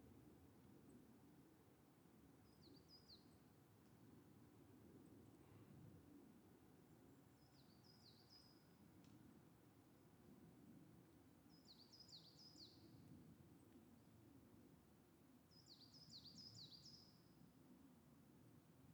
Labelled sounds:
Coal Tit (Periparus ater)
- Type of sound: song